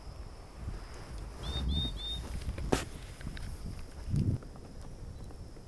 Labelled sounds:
Yellow-crowned Euphonia (Euphonia luteicapilla)
- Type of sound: masl approx call
- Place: Durika Foothills, Costa Rica
- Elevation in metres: 1400
- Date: 2020-03-07 17:00